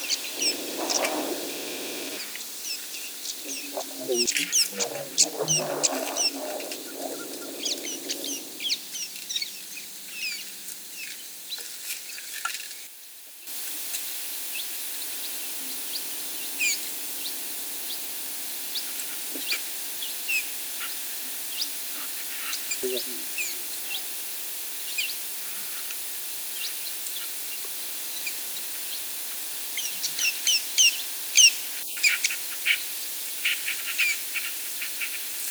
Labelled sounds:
Scarlet-chested Parrot (Neophema splendida)
- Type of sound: flight call